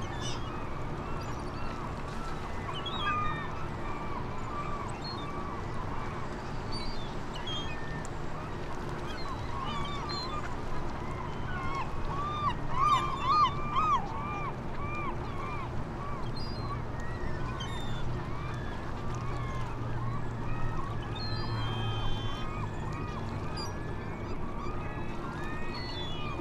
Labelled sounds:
Short-billed Gull (Larus brachyrhynchus)
- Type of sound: call